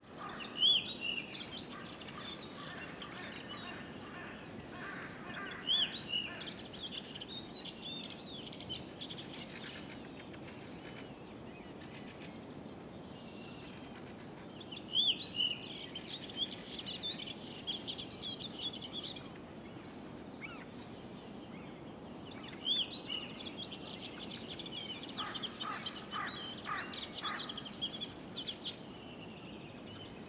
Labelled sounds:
Redwing (Turdus iliacus)
- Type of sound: song
- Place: Tromsø, Tromsø, Troms og Finnmark, Norway
- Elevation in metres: 30
- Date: 2023-05-15 04:00